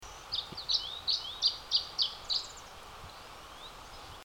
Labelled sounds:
Canary Islands Chiffchaff (Phylloscopus canariensis)
- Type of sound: song
- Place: Comarca Centro (near Tejeda), Las Palmas, Canarias, Spain
- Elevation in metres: 1100
- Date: 2017-02-17 10:30